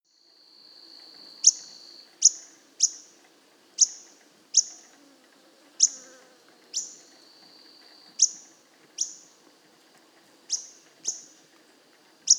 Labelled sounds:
Fork-tailed Sunbird (Aethopyga christinae)
- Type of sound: song
- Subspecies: christinae
- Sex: male
- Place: Jianfengling Nature Reserve, Hainan Island, China
- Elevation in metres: 950
- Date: 2019-03-10 10:30
- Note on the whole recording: This is the song of the nominate form, which differs from recordings I've made of the taxon latouchii in HK (e.g. XC656112)